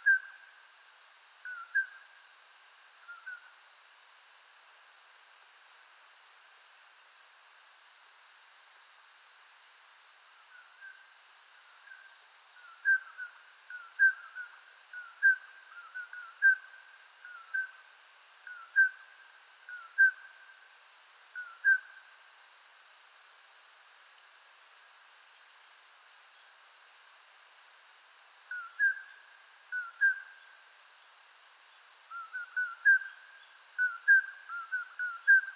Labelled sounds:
Common Poorwill (Phalaenoptilus nuttallii)
- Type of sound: song